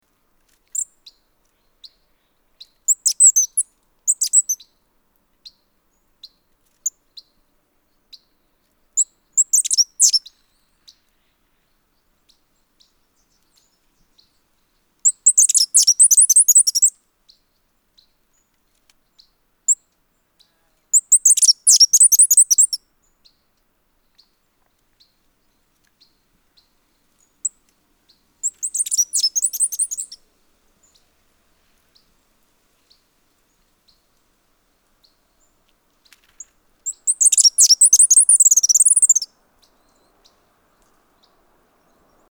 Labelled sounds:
Sooty-capped Bush Tanager (Chlorospingus pileatus)
- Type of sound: song
- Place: Providencia Road, Cerro de la Muerte, San Jose, Costa Rica
- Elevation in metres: 2700
- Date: 2011-02-06 08:10